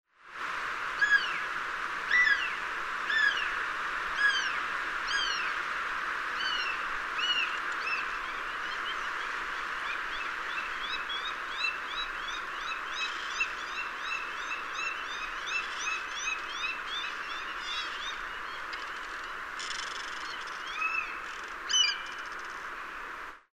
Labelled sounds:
Northern Goshawk (Accipiter gentilis)
- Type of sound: begging call, call
- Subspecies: gentilis
- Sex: female
- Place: Secymin, Middle Vistula River, Poland
- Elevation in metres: 70
- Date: 2018-03-22 16:00
- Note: Starting from begging call of female, strong wind